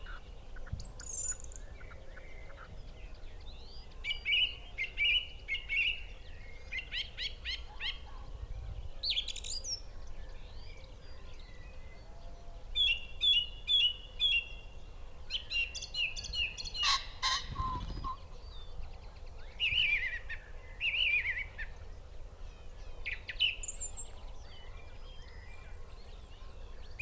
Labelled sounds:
Song Thrush (Turdus philomelos)
- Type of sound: song